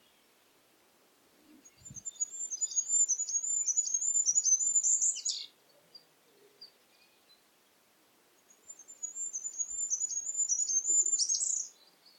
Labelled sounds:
Goldcrest (Regulus regulus)
- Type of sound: song
- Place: Gmina Łabowa (near Barnowiec), Nowy Sącz County, Lesser Poland Voivodeship, Poland
- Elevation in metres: 850
- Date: 2022-06-04 13:00